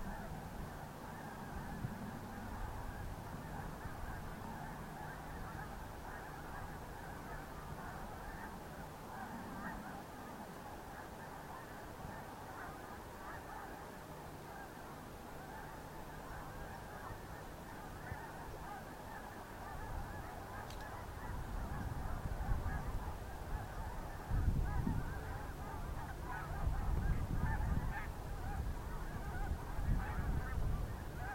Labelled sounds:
Snow Goose (Anser caerulescens)
- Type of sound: flight call